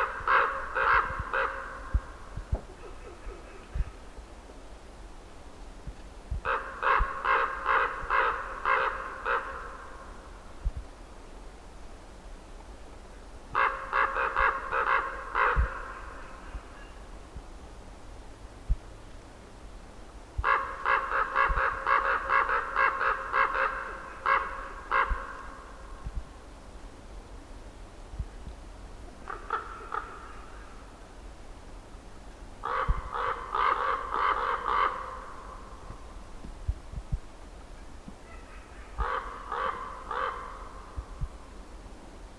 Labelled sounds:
Northern Raven (Corvus corax)
- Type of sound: pair vocalizations